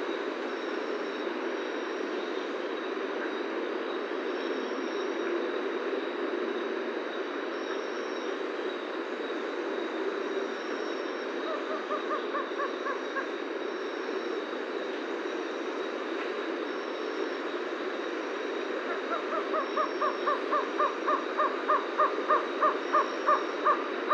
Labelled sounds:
Slaty-tailed Trogon (Trogon massena)
- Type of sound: song